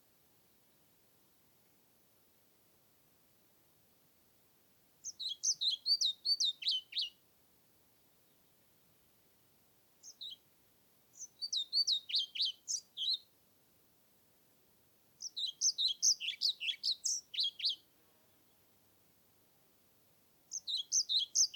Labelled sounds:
European Pied Flycatcher (Ficedula hypoleuca)
- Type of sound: song